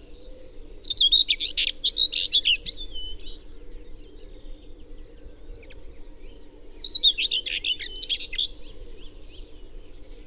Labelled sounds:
Common Whitethroat (Curruca communis)
- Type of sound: song